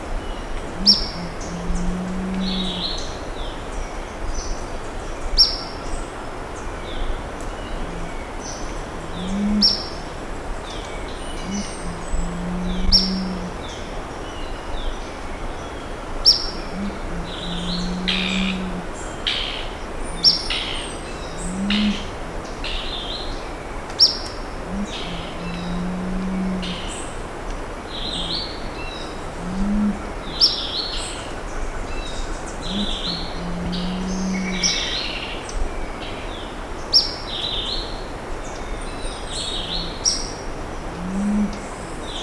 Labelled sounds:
Salvin's Curassow (Mitu salvini)
- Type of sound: song